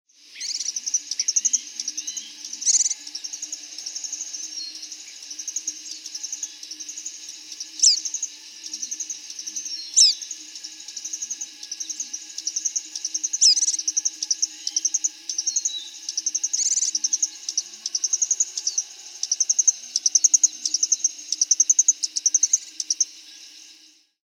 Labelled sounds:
Fire-breasted Flowerpecker (Dicaeum ignipectus)
- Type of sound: call
- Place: Base of Old road to Fraser's Hill. The Gap, Pahang, Malaysia
- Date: 2014-05-27 09:30